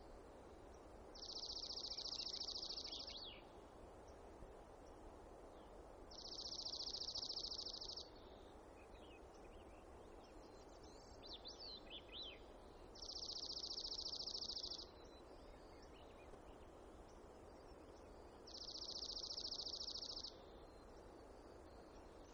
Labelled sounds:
Dark-eyed Junco (Junco hyemalis)
- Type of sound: song